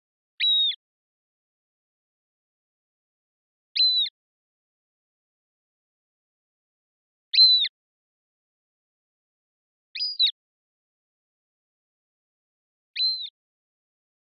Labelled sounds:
Montagu's Harrier (Circus pygargus)
- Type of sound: begging call, flight call
- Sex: female
- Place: Powiat łowicki, województwo łódzkie, Poland
- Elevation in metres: 80
- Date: 2018-07-02 11:00
- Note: Lower intensity of begging call without overtone at the middle in comparison to XC437208